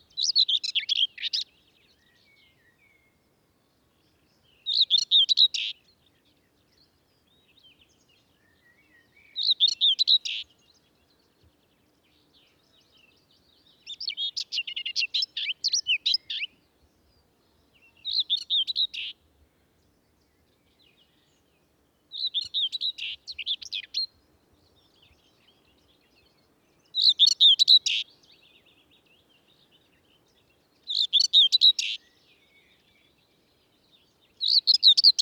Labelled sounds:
Common Whitethroat (Curruca communis)
- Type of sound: song